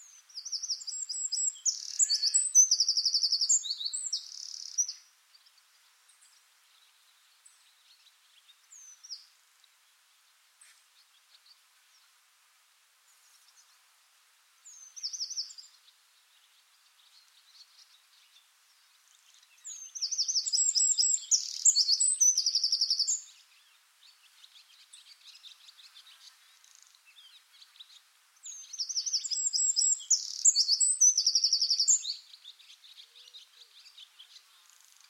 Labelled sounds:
Eurasian Wren (Troglodytes troglodytes)
- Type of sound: song